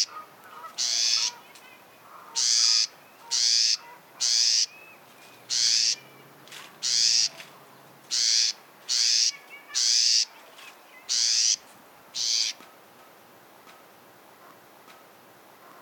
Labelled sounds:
Bewick's Wren (Thryomanes bewickii)
- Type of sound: call